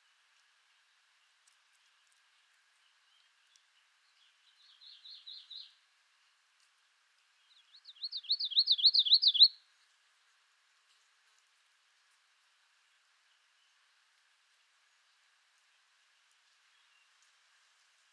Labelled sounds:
Painted Whitestart (Myioborus pictus)
- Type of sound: song